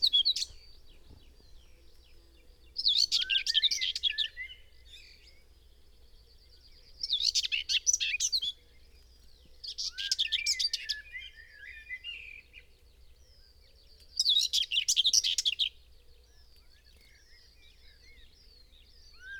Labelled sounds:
Common Whitethroat (Curruca communis)
- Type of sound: song
- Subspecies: communis
- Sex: male
- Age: adult
- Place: Ryedale District, (near Helperthorpe), North Yorkshire, England, United Kingdom
- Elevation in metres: 80
- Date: 2019-06-13 07:12
- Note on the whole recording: Whitethroat song ... not filtered ... parabolic ... background